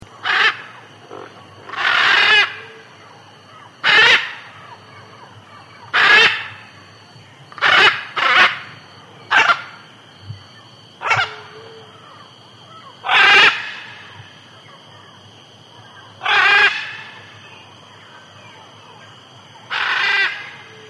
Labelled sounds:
Blue-and-yellow Macaw (Ara ararauna)
- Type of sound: flight call
- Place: General location in Beni department, Beni, Bolivia
- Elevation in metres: 125
- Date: 1998-06-16 18:04
- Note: A single bird